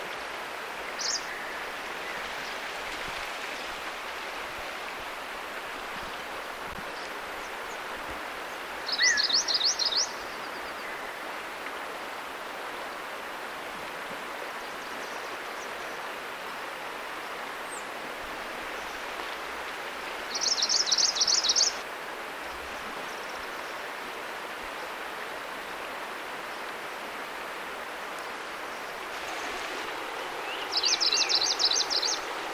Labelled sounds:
Greenish Warbler (Phylloscopus trochiloides)
- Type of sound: song
- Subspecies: obscuratus
- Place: Bei Zha Forest Reserve, Qinghai, China
- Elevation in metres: 4000
- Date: 2014-07-08 12:30